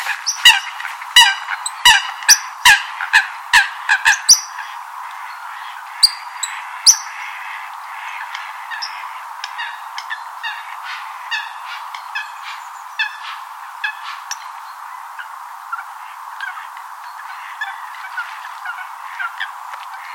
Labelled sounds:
Eurasian Coot (Fulica atra)
- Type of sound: alarm call, call
- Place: Trappes, Yvelines, Île-de-France, France
- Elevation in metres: 160
- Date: 2016-12-28 15:00